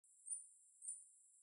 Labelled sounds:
Yellow-olive Flatbill (Tolmomyias sulphurescens)
- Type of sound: call
- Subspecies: aequatorialis
- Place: Loja, Ecuador
- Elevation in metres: 480
- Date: 2014-04-17 07:00